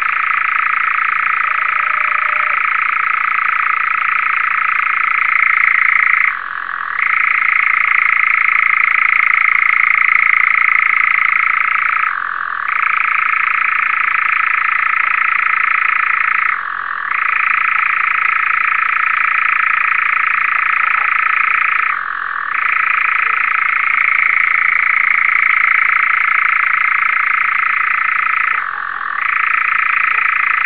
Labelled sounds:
European Nightjar (Caprimulgus europaeus)
- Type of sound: song